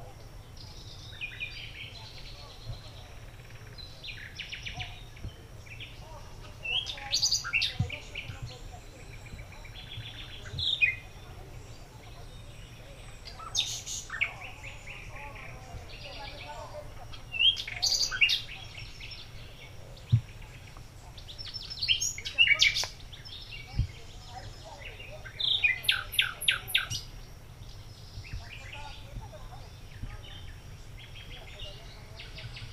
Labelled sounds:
Common Nightingale (Luscinia megarhynchos)
- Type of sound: song